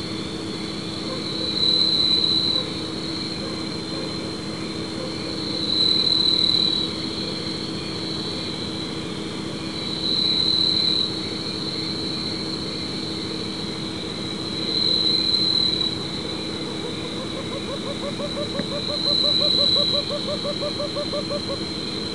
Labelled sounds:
Cinnamon Screech Owl (Megascops petersoni)
- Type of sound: song